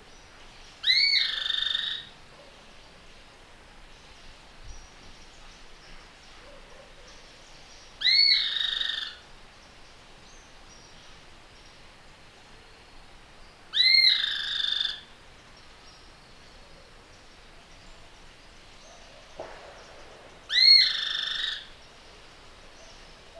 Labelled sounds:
Cliff Flycatcher (Hirundinea ferruginea)
- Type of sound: song